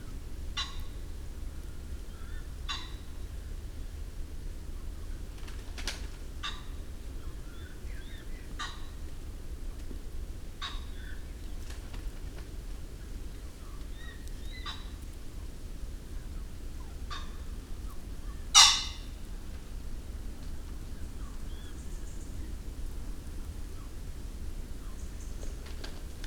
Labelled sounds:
Common Pheasant (Phasianus colchicus)
- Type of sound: call